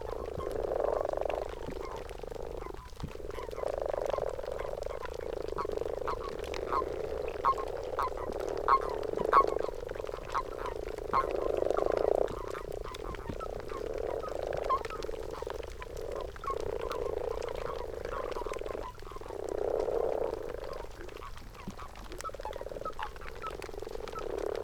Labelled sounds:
Common Frog (Rana temporaria)
- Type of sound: advertisement call